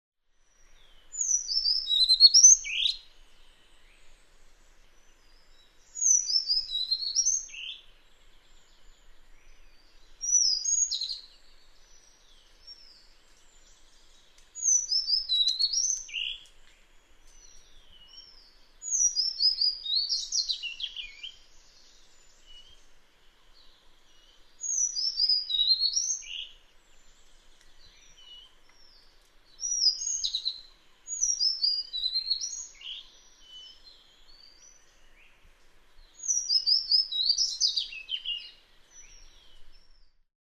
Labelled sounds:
Madagascar Magpie-Robin (Copsychus albospecularis)
- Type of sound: song
- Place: Ranomafana National Park, Fianarantsoa, Madagascar
- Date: 2012-10-20 07:00